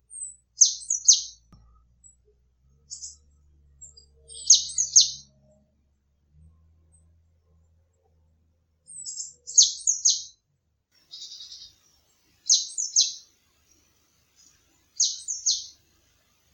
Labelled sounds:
Eurasian Blue Tit (Cyanistes caeruleus)
- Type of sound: call
- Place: Cimbergo, Province of Brescia, Lombardy, Italy
- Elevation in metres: 1200
- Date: 2022-12-01 15:00